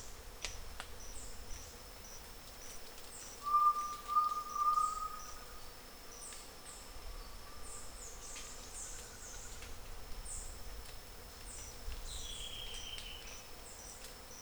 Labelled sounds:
Undulated Tinamou (Crypturellus undulatus)
- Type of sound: song